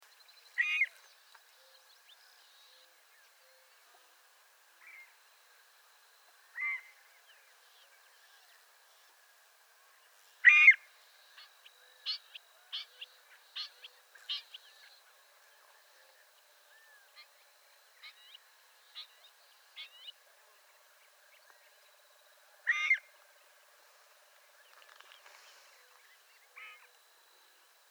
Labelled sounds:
Scaled Quail (Callipepla squamata)
- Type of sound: call, song
- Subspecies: pallida
- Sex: male, uncertain
- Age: adult
- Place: Whitewater Draw WA, near McNeal, Cochise Co, Arizona, United States
- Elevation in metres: 1200
- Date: 2020-05-09
- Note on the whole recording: two primary birds, with others in the background, perched a half meter and a meter up in short mesquites on a rather open flat with scattered short mesquites, scrub, and grass; primary birds perhaps about 50 m apart, and I alternated between them; a zreek series (Pieplow) after 0:11, something I don't know well; chi-churr (kuk-curr) series given by the same singing birds perched up in the bushes; time uncertain, but early morning around 06:00